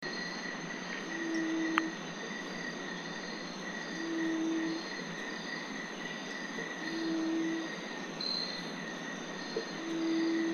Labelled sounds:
Ruddy Quail-Dove (Geotrygon montana)
- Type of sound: song
- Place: Belmonte, Bahia, Brazil
- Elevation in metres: 20
- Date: 2015-04-08 07:00